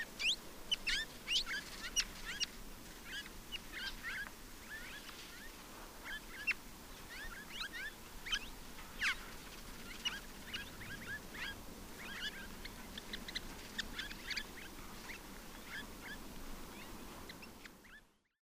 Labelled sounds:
Mongolian Finch (Bucanetes mongolicus)
- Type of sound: call